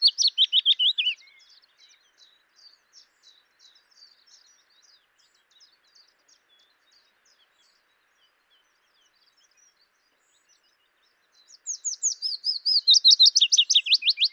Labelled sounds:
Willow Warbler (Phylloscopus trochilus)
- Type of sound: song